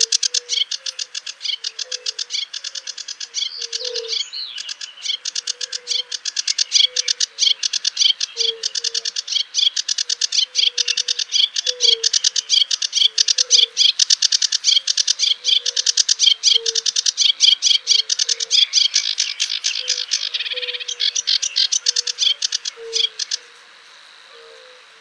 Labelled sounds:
Sedge Warbler (Acrocephalus schoenobaenus)
- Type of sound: song